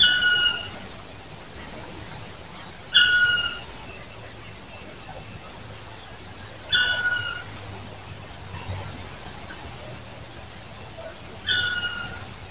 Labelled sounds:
Black Woodpecker (Dryocopus martius)